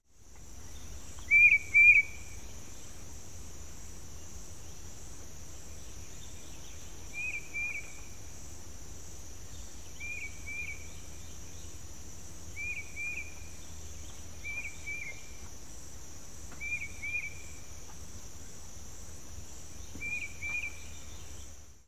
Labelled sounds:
Tufted Titmouse (Baeolophus bicolor)
- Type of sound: song
- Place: Three Lakes WMA, Kenansville, Osceola, Florida, United States
- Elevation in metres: 20
- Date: 2016-05-01 08:49
- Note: Singing from a Long Leaf Pine about 20 feet up and 20 feet away. Second bird about 60 feet away